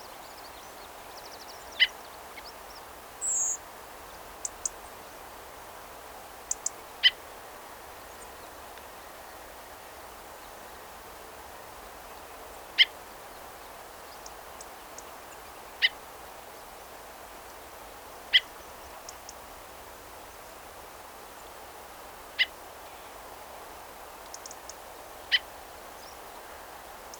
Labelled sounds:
Redwing (Turdus iliacus)